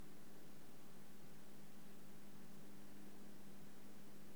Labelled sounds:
Striped Bush-cricket (Leptophyes albovittata)
- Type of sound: calling song
- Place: Bayern, Spielberg bei Gunzenhausen, Germany
- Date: 1981-09-14